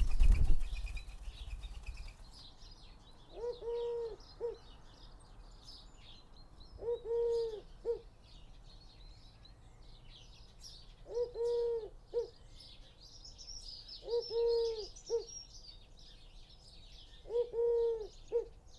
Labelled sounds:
Eurasian Collared Dove (Streptopelia decaocto)